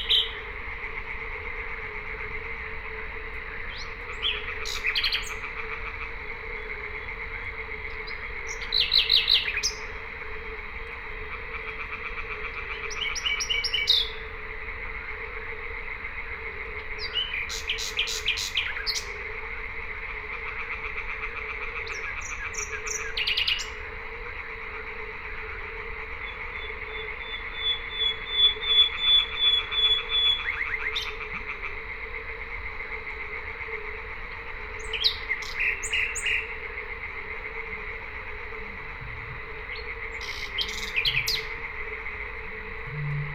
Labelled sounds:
Common Nightingale (Luscinia megarhynchos)
- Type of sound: song